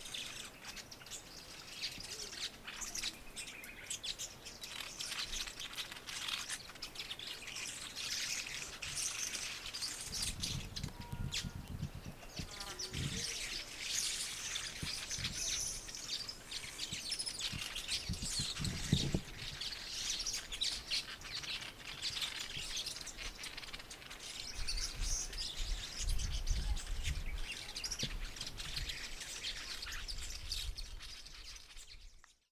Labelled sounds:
Rüppell's Weaver (Ploceus galbula)
- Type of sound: call